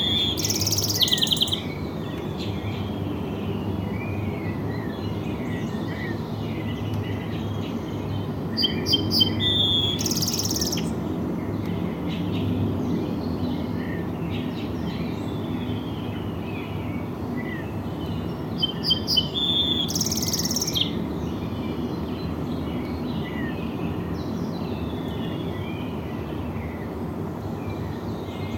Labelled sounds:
Song Sparrow (Melospiza melodia)
- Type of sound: song